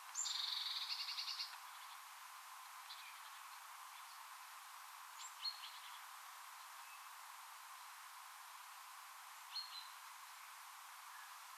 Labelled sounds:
Eurasian Blue Tit (Cyanistes caeruleus)
- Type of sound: alarm